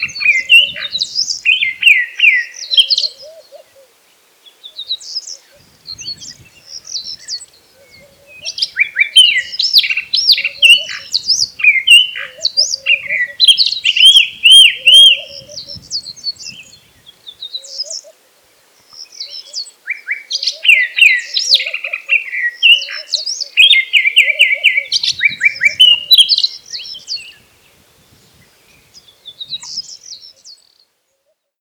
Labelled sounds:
White-throated Robin-Chat (Cossypha humeralis)
- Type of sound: song